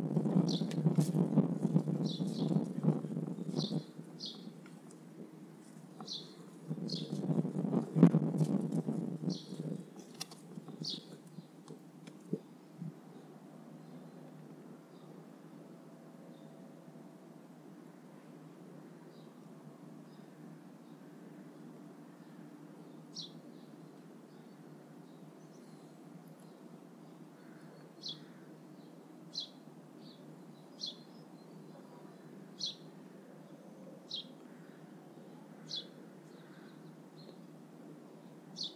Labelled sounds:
Eurasian Tree Sparrow (Passer montanus)
- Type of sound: call